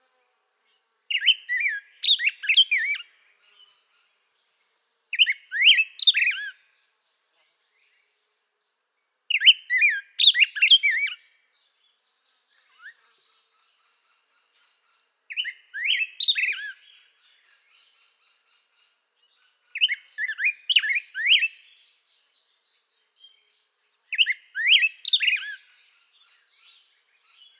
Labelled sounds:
Yellow Grosbeak (Pheucticus chrysopeplus)